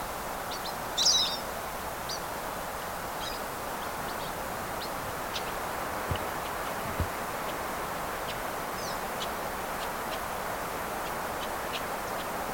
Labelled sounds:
Hooded Siskin (Spinus magellanicus)
- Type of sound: call, contact calls
- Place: Finca La Judea, Vereda Pedregales Alto, Génova, Quindio, Colombia
- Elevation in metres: 3300
- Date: 2009-04-10 14:00